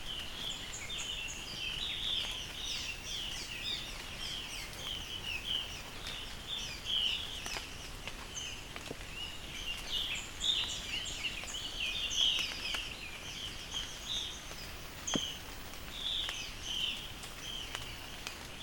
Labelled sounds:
White-chinned Myzomela (Myzomela albigula)
- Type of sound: call
- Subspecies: pallidior
- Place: Pana Pom Pom, Deboyne Islands, Milne Bay Province, Papua New Guinea
- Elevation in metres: 30
- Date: 2016-04-27 15:30
- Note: Seen earlier and tied to vocalization although this particular one is not